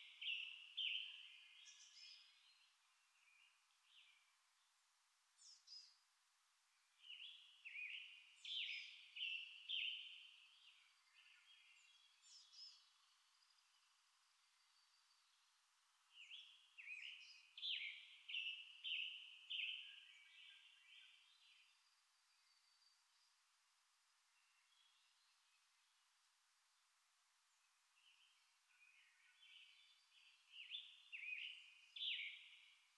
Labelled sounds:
Western Tanager (Piranga ludoviciana)
- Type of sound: song